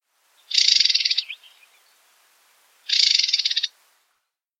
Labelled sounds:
White-browed Scrub Robin (Cercotrichas leucophrys)
- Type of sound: alarm call
- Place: Southwell, near Kenton on Sea, Eastern Cape, South Africa
- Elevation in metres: 200
- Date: 2021-06-15 11:58
- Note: Brief alarm calls from a bird in fairly open scrub